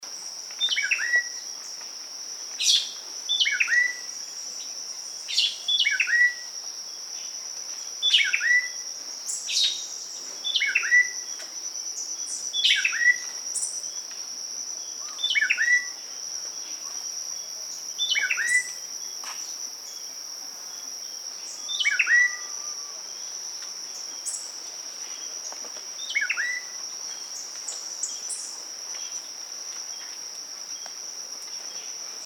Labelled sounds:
Grey-breasted Wood Wren (Henicorhina leucophrys)
- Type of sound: song
- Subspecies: hilaris
- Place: Milpe, Pichincha, Ecuador
- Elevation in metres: 1150
- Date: 2009-06-02 16:54